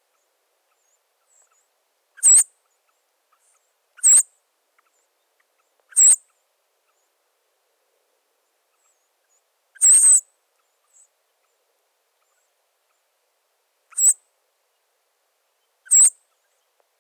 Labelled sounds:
Eurasian Hoopoe (Upupa epops)